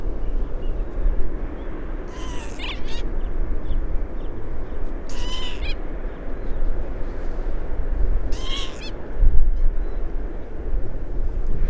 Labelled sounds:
Northern Lapwing (Vanellus vanellus)
- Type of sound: flight call
- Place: Tory Island, County Donegal, County Donegal, Ireland
- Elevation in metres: 10
- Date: 2021-06-05 13:00